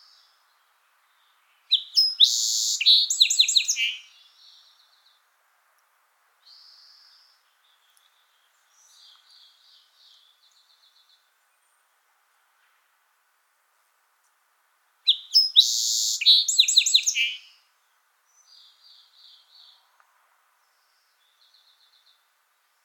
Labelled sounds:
Song Sparrow (Melospiza melodia)
- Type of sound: song